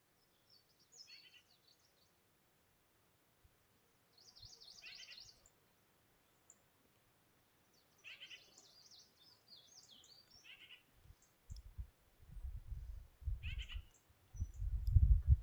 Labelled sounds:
White-winged Grosbeak (Mycerobas carnipes)
- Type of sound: call
- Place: Yushu, Qinghai, China
- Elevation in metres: 4200
- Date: 2023-06-25 08:53